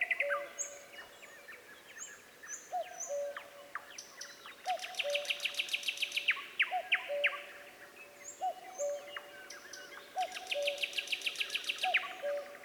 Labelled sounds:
Thrush Nightingale (Luscinia luscinia)
- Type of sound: song